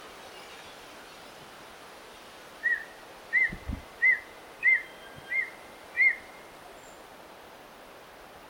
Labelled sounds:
Lesser Spotted Eagle (Clanga pomarina)
- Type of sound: begging call, call
- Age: juvenile
- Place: Gmina Goleniów, Powiat goleniowski, Zachodniopomorskie, Poland
- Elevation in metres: 60
- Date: 2020-09-12 15:00
- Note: Call of a juv. still being fed by the adults